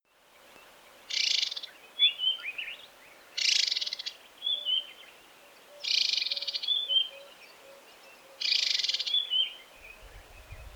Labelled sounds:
White-browed Scrub Robin (Cercotrichas leucophrys)
- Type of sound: call
- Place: Emangusi, North Uthungulu, KwaZulu-Natal, South Africa
- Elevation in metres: 80
- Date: 2018-09-28 06:02
- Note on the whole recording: 2 birds calling in the car park at Tembe Lodge. Amplification Peak -3.0dB, Noise Reduction 12dB, High Pass Filter 400hz 12dB